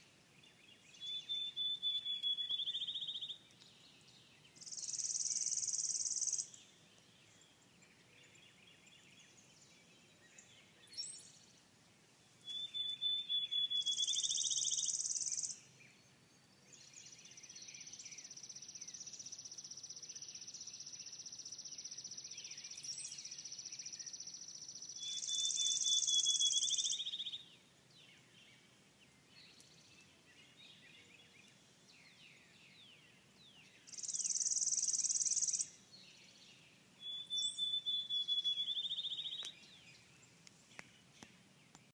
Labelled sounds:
Chipping Sparrow (Spizella passerina)
- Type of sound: song